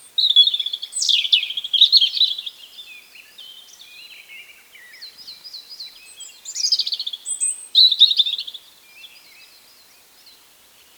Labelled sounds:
European Robin (Erithacus rubecula)
- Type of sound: song